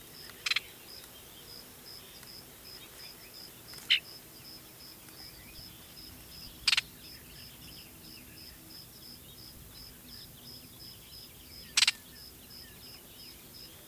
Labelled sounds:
Hooded Oriole (Icterus cucullatus)
- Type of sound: call